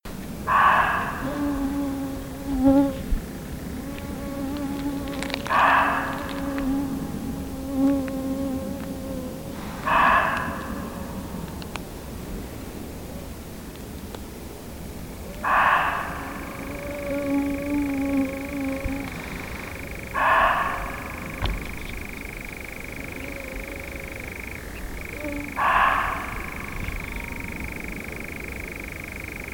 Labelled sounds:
European Nightjar (Caprimulgus europaeus)
- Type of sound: song
- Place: Suffolk Coastal District (near Dunwich), Suffolk, England, United Kingdom
- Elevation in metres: 10
- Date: 2016-07-22 22:00
- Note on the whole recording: Habitat. Sandy Heathland (heather, gorse, birch trees) Nightjar seen and heard flying as sun was setting. This recording was after the sun had set and too dark to then continue seeing birds. Stonecurlew call is at 1:53 Other sounds of note are the regular shouting of a muntjac and the occassional buzzing of mosquitos (only I don't think I can list them as background species! )